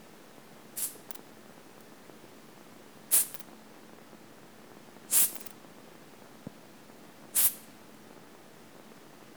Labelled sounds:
Pelopponesian Bright Bush-cricket (Poecilimon artedentatus)
- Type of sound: calling song, female song
- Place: Ilia, Varda bw. Patras and Pirgos, Greece
- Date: 1986-05-07